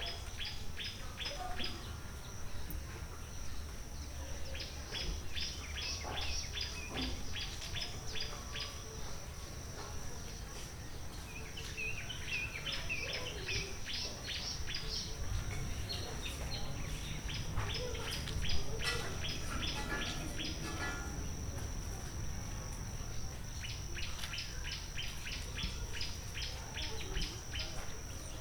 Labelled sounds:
Grey-backed Camaroptera (Camaroptera brevicaudata)
- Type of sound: song